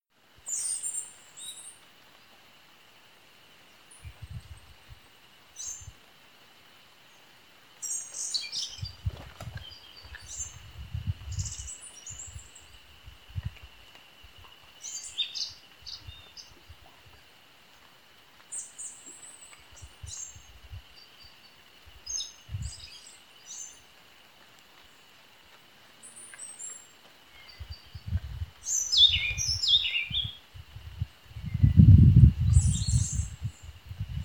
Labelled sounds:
Pale-eyed Thrush (Turdus leucops)
- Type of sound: song
- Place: RNA Arrierito Antioqueño, Anorí, Antioquia, Colombia
- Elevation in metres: 1800
- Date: 2018-03-05 07:00